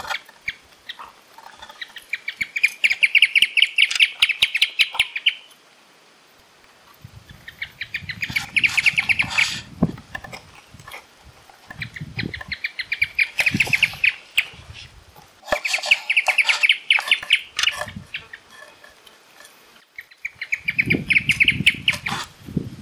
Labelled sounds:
Band-tailed Hornero (Furnarius figulus)
- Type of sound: song